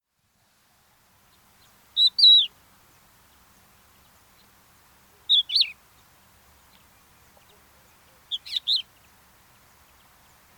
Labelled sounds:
Crested Lark (Galerida cristata)
- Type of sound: call
- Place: Sentina Natural Regional Reserve, San Benedetto del Tronto, AP, Italy
- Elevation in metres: 0
- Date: 2017-03-24 14:00
- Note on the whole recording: Calling from a short pole in a meadow